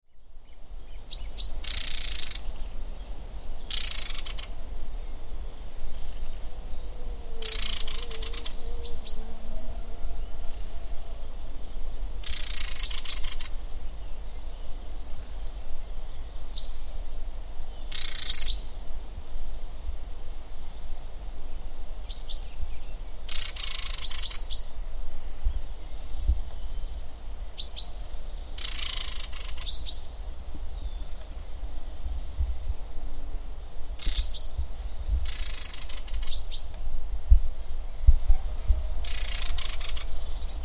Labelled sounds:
Mistle Thrush (Turdus viscivorus)
- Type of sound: alarm call, duet
- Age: adult
- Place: As Cañoteiras, Graña de Umia, Forcarei, Galicia, Spain
- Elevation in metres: 600
- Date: 2023-04-28 19:00